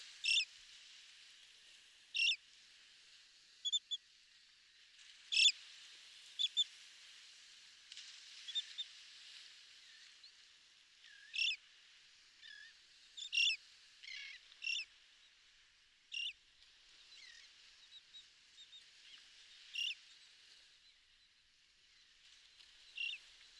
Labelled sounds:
Royal Tern (Thalasseus maximus)
- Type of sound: call
- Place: El Islote, Mexico
- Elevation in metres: 0
- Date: 2020-06-24 07:30